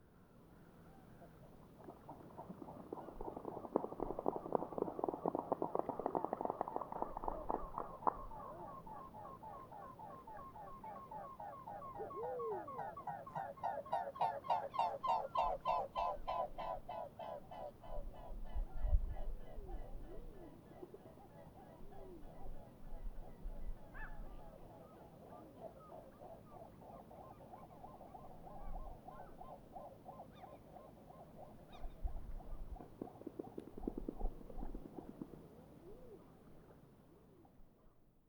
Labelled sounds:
Mute Swan (Cygnus olor)
- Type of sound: wing beats
- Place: Storøykilen, Bærum, Akershus, Norway
- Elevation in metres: 0
- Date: 2018-04-15 17:30
- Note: Pair flying past, then landing in the distance